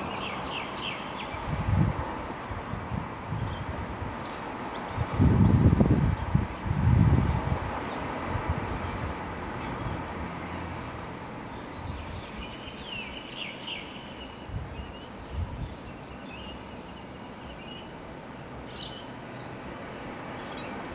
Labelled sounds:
Common Myna (Acridotheres tristis)